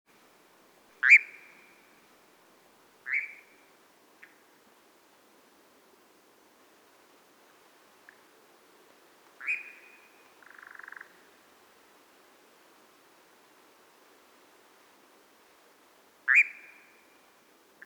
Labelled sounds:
European Nightjar (Caprimulgus europaeus)
- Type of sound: call, song
- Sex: male
- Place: Yremossen, Hjo, Västergötland, Sweden
- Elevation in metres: 220
- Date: 2014-05-17 22:40